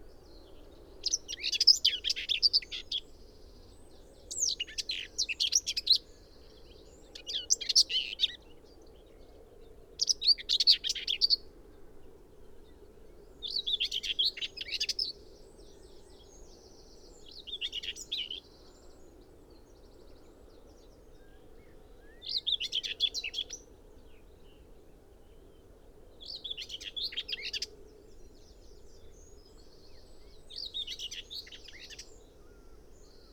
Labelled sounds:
Common Whitethroat (Curruca communis)
- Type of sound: song